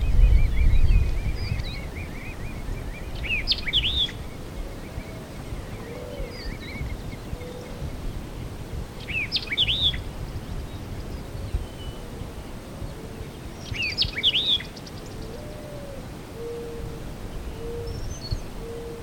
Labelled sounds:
White-eyed Vireo (Vireo griseus)
- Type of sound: song